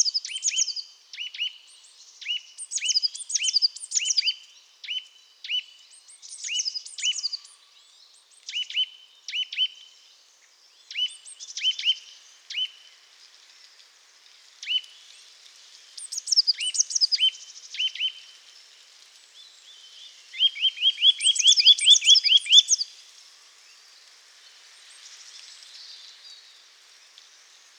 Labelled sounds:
Eurasian Nuthatch (Sitta europaea)